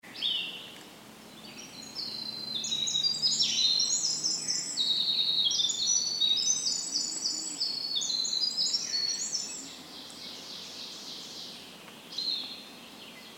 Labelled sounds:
Winter Wren (Troglodytes hiemalis)
- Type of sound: song
- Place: Caroline (near Brooktondale), Tompkins County, New York, United States
- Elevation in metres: 460
- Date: 2019-06-07 08:30